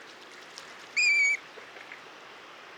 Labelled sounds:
Grey Plover (Pluvialis squatarola)
- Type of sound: call, flight call
- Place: Lège-Cap-Ferret, Gironde, Nouvelle-Aquitaine, France
- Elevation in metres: 10
- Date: 2019-10-22 09:00